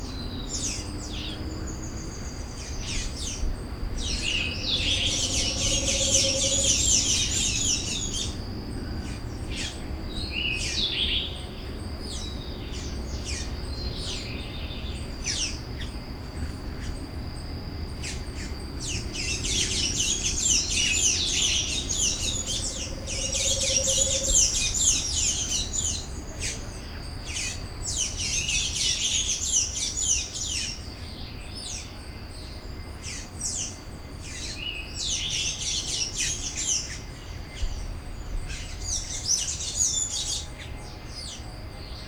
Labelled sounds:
Blue-grey Tanager (Thraupis episcopus)
- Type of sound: song
- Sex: male
- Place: Universidad del Quindío, Armenia, Quindio, Colombia
- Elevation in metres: 1500
- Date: 2007-11-07 07:50
- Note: Ref: OHM003A 2013. Borde de bosque secundario. 15m del Mic. Vocalización natural